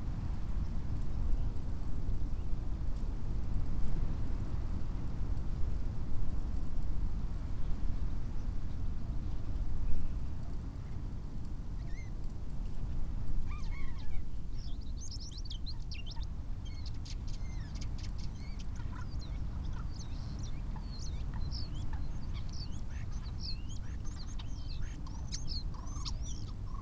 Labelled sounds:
Common Starling (Sturnus vulgaris)